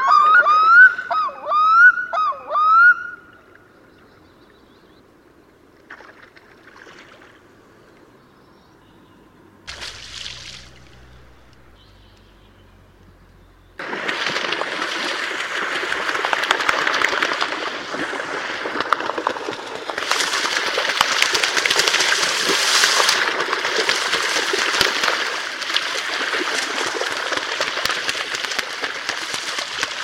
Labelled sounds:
Black-throated Loon (Gavia arctica)